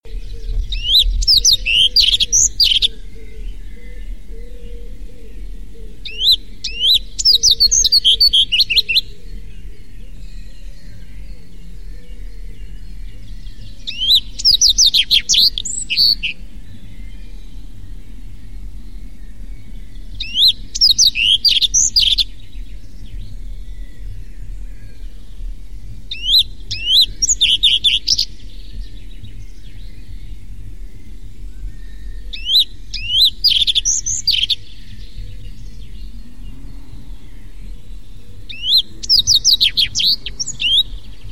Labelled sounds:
Common Redstart (Phoenicurus phoenicurus)
- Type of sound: mimicry/imitation, song
- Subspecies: phoenicurus
- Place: Plaine du Fort des Moulins, Foret de Fontainebleau (parcelle 385), Seine-et-Marne, Île-de-France, France
- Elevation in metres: 90
- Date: 1984-06-11 05:30
- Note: Same bird as XC442094. A very special singer, so its identity has been checked carefully. In all cases introduction is based on one or two Western Bonelli Warbler calls; the rest of the sentence is still composed of imitations (Crested tit...) ; the 2nd phrase is made of a Great Tit then Willow Warbler imitation. Habitat : mature forest, mostly deciduous. Recorded with Uher tape recorder. Publications : CHARRON, F., COMOLET-TIRMAN, J., DEROUSSEN, F., PINEAU, O. & ROCHE, J-C (1987).- Les imitations dans les chants d'oiseaux (cassette audio). L'Oiseau Musicien, St Martin de Castillon, Vaucluse. COMOLET-TIRMAN, J. (1995). - Does the Redstart (Phoenicurus phoenicurus) mimic bird species heard during migration ? Bioacoustics Volume 6, pages 73-79. [exemple of triple imitation (Bonelli Warbler / Great Tit / Willow Warbler) in a single phrase]